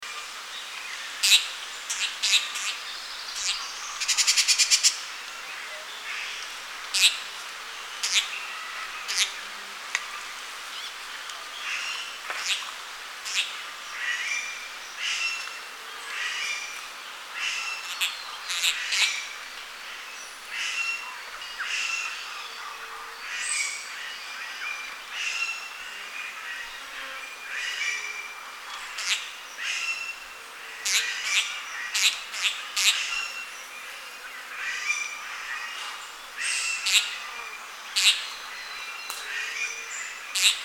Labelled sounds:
Masked Tityra (Tityra semifasciata)
- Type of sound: call
- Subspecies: griseiceps
- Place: La Bajada, San Blas, Nayarit, Mexico
- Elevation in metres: 280
- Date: 2015-04-08 10:12